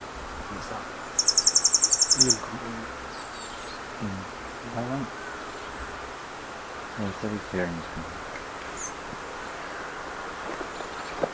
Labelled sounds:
Sichuan Leaf Warbler (Phylloscopus forresti)
- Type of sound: song
- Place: Bei Zha Forest Reserve, Qinghai, China
- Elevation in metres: 4000
- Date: 2014-07-08 13:30